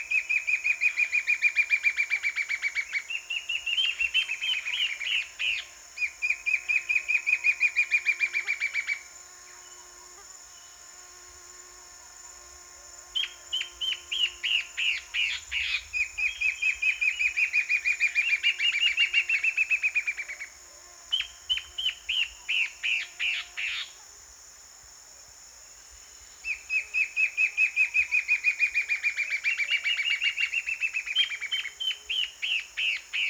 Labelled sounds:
Black-tailed Antbird (Myrmoborus melanurus)
- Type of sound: song